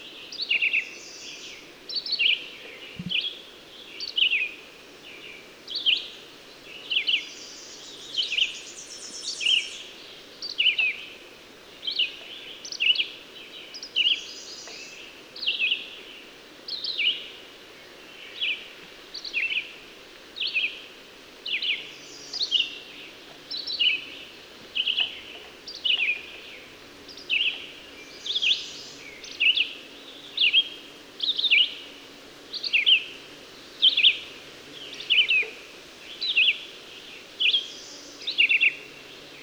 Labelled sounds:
Red-eyed Vireo (Vireo olivaceus)
- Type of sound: song